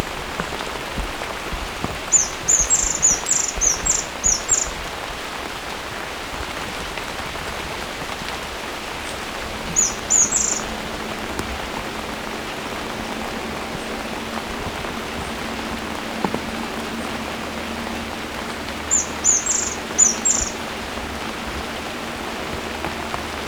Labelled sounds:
Black-capped Tyrannulet (Phyllomyias nigrocapillus)
- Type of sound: song
- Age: adult
- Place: Garcia Trail, Abra Patricia, Peru
- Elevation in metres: 1900
- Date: 2022-11-15 14:00